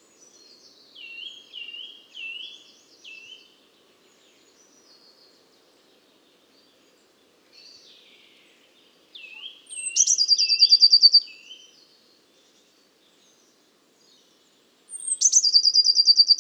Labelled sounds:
Eurasian Blue Tit (Cyanistes caeruleus)